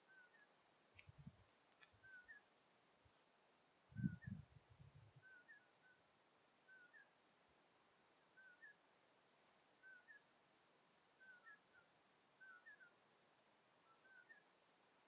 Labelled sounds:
Common Poorwill (Phalaenoptilus nuttallii)
- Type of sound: song
- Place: Robinson Canyon, WA, United States
- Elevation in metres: 650
- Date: 2017-05-28 21:30
- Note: About half a dozen Common Poorwill along the north canyon slope of Robinson Canyon, Ellensburg. The canyon north slope is rocky and has sparse grass and low shrubs (no trees). Birds did not begin calling until after 2100, right around civil dusk. Noise removal (Audacity v2.1.1) used to reduce cricket noise